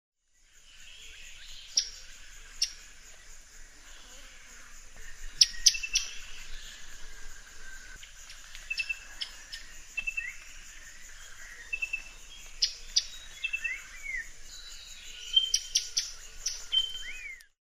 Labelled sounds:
Crested Malimbe (Malimbus malimbicus)